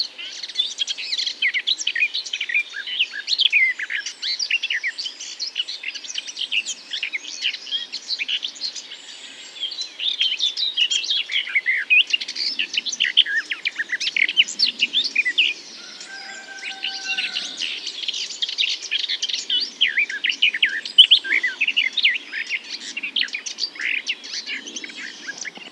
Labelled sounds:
Garden Warbler (Sylvia borin)
- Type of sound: song